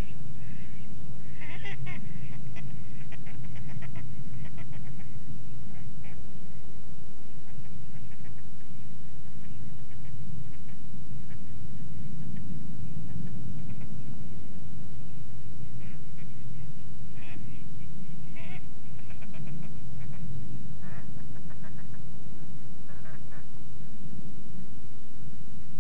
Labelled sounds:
Mallard (Anas platyrhynchos)
- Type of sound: nocturnal flight call